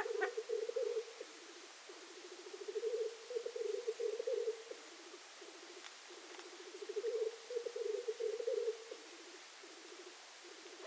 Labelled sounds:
Black Grouse (Lyrurus tetrix)